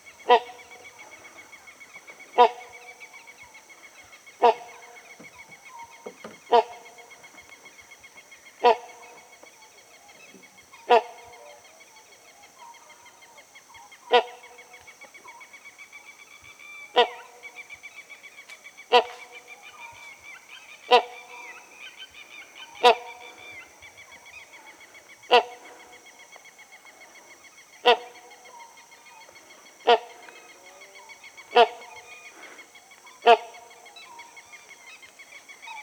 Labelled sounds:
Great Hornbill (Buceros bicornis)